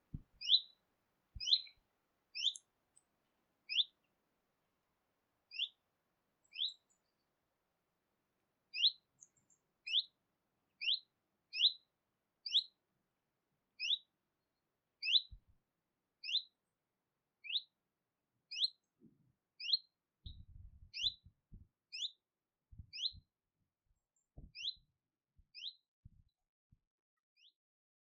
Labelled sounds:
Common Chiffchaff (Phylloscopus collybita)
- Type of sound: call
- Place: Torre Pallavicina, Province of Bergamo, Lombardy, Italy
- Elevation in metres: 90
- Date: 2023-02-04 16:30